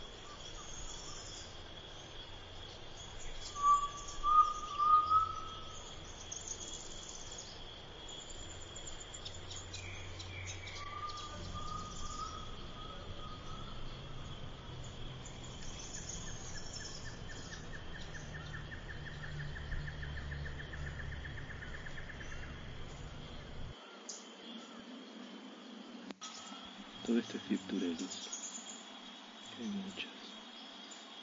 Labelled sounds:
Undulated Tinamou (Crypturellus undulatus)
- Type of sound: song
- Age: adult
- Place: Jardín Botánico, Santa Cruz De La Sierra (near Cotoca), Provincia de Andrés Ibáñez, Departamento de Santa Cruz, Bolivia
- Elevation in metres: 380
- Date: 1998-10-06 10:00
- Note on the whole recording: Songs of two or more tinamous. Undergrowth of native forest